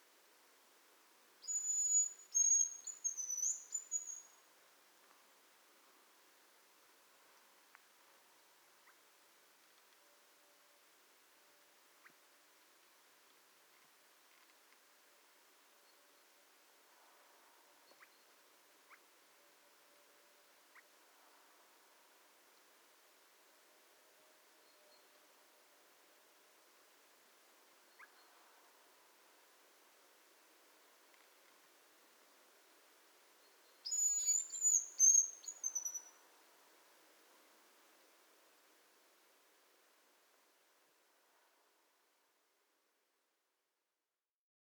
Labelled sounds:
Hazel Grouse (Tetrastes bonasia)